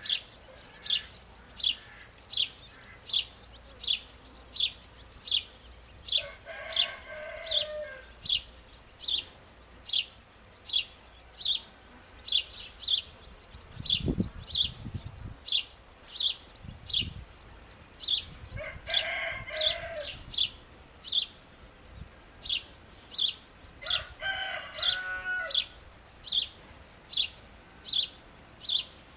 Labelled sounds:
House Sparrow (Passer domesticus)
- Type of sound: song